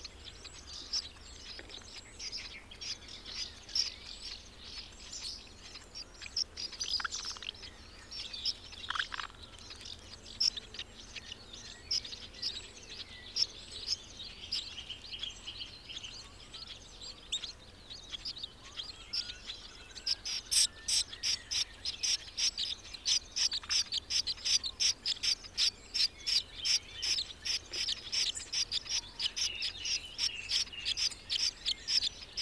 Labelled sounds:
Common House Martin (Delichon urbicum)